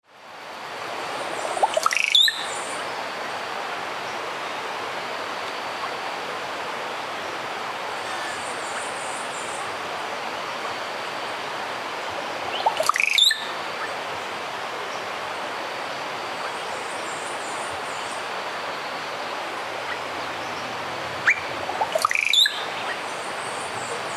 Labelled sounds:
Russet-backed Oropendola (Psarocolius angustifrons)
- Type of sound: call, song
- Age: adult
- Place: San Pedro, Manu road, Cuzco, Peru
- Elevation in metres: 1400
- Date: 2019-09-26 06:07